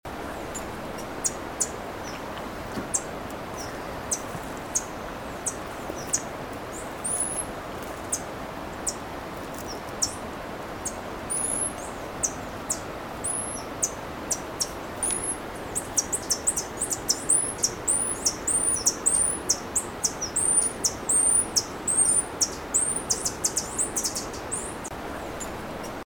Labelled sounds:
Paradise Tanager (Tangara chilensis)
- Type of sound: call, song, subsong
- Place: Pava Negra Nature Reserve - Florencia, Caquetá., Colombia
- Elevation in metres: 1400
- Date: 2020-12-26 10:30